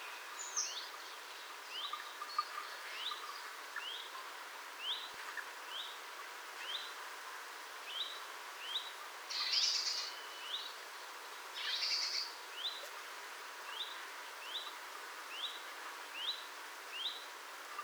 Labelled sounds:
Common Chiffchaff (Phylloscopus collybita)
- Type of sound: call
- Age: adult
- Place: Sandvika (near Buvikvoll), Tromsø, Troms og Finnmark, Norway
- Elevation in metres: 20
- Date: 2023-07-08 08:00
- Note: Bird calling in mixed woodland